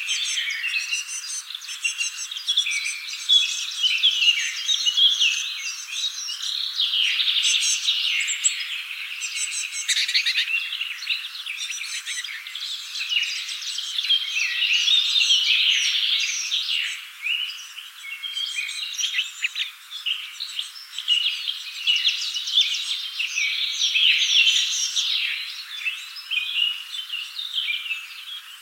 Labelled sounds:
Great Tit (Parus major)
- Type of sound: call